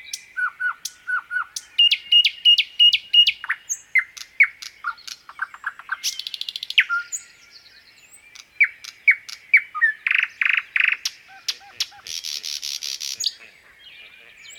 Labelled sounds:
Thrush Nightingale (Luscinia luscinia)
- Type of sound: song